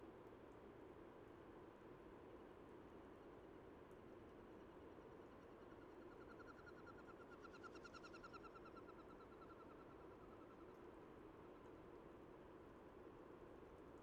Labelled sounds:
Common Goldeneye (Bucephala clangula)
- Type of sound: nocturnal flight call, wing beat
- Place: Blåvand Fuglestation, Denmark
- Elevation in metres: 10
- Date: 2021-03-25 00:26